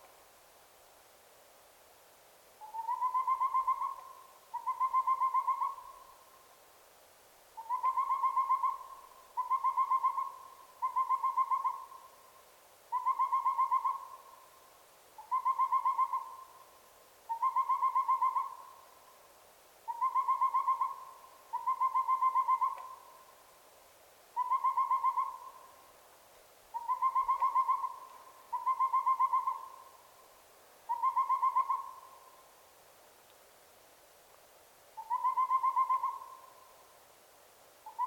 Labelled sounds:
Boreal Owl (Aegolius funereus)
- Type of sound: song